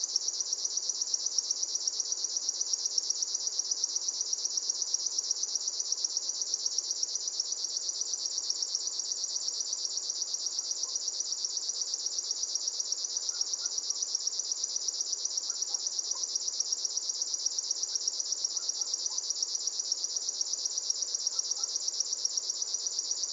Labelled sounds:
River Warbler (Locustella fluviatilis)
- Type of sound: song